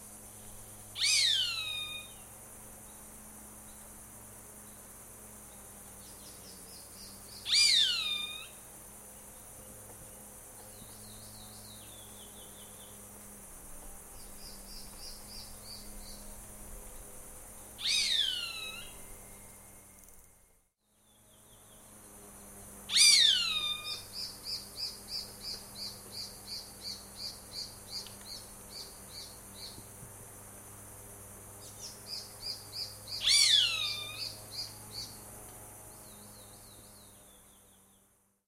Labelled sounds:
Roadside Hawk (Rupornis magnirostris)
- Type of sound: call